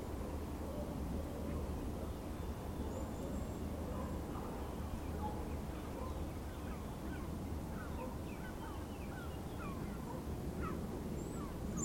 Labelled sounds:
Eurasian Blackcap (Sylvia atricapilla)
- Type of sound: song